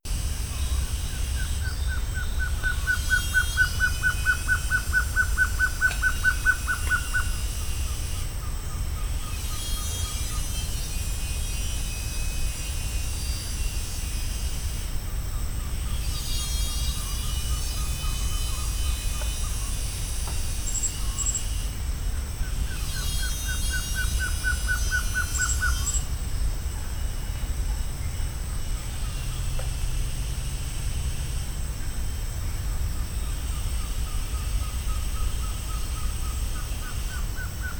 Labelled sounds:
Gartered Trogon (Trogon caligatus)
- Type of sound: song
- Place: Pipeline Road, Soberania National Park, Panama
- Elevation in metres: 70
- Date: 2017-04-05 08:15